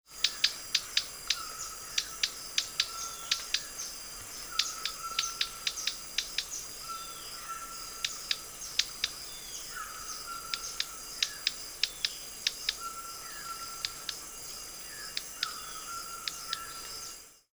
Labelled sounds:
Green Kingfisher (Chloroceryle americana)
- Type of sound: call
- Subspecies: americana
- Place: Cristalino Jungle Lodge, MT, Brazil
- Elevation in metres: 200
- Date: 2011-09-07 16:15